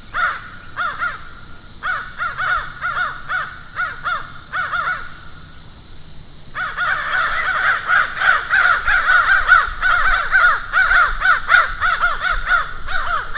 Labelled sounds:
American Crow (Corvus brachyrhynchos)
- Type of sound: call